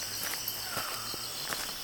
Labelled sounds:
Giant Scops Owl (Otus gurneyi)
- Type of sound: call
- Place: Senator Ninoy Aquino Mindanao, Philippines
- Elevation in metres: 100
- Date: 2018-05-16 05:00